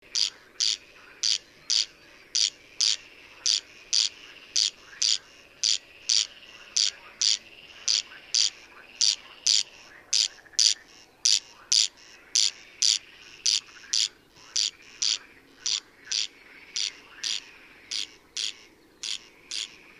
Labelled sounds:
Corn Crake (Crex crex)
- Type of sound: song
- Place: Witzwil BE, Switzerland
- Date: 2007-06-10